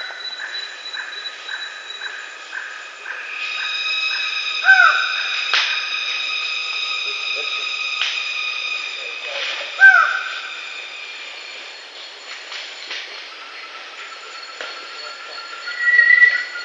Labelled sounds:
Twelve-wired Bird-of-paradise (Seleucidis melanoleucus)
- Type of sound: call